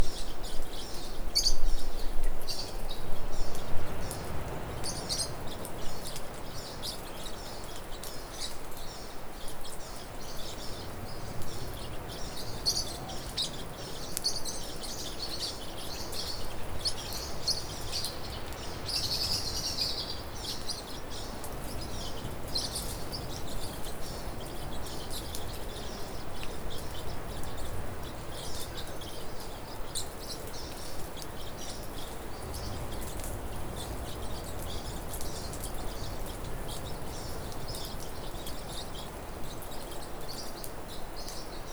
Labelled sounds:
Cobalt-rumped Parrotlet (Forpus xanthopterygius)
- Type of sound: call, song
- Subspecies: xanthopterygius
- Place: Dois Rios, Ilha Grande, Rio de Janeiro, Brazil
- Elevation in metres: 10
- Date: 2023-03-25 12:30